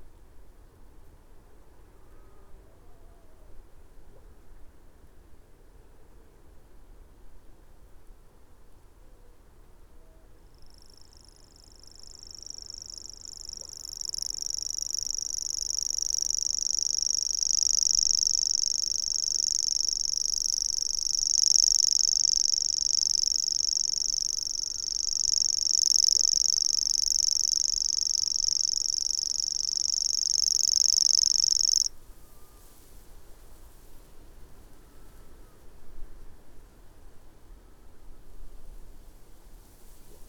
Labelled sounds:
Common Grasshopper Warbler (Locustella naevia)
- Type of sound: song